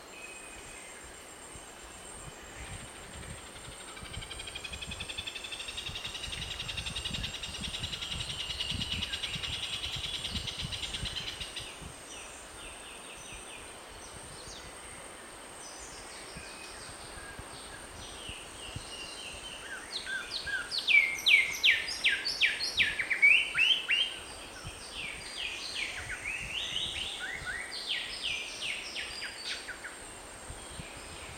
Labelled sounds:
Dohrn's Warbler (Sylvia dohrni)
- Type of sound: song
- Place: Sundi, Pagué, Príncipe, Sao Tome
- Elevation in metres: 170
- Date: 2016-07-20 17:00